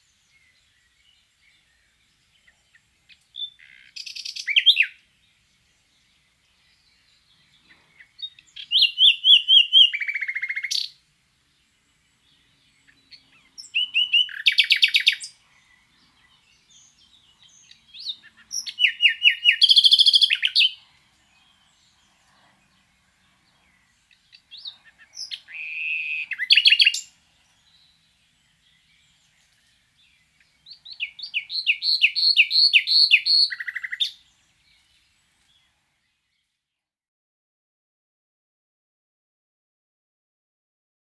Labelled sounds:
Common Nightingale (Luscinia megarhynchos)
- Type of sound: song